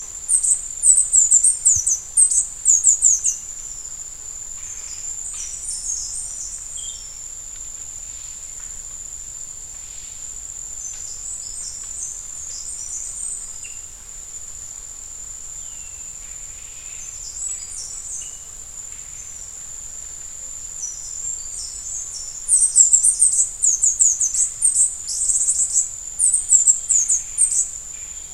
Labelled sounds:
Band-tailed Barbthroat (Threnetes ruckeri)
- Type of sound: song
- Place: Silanche reserve, Pichincha, Ecuador
- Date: 2006-02-25 12:00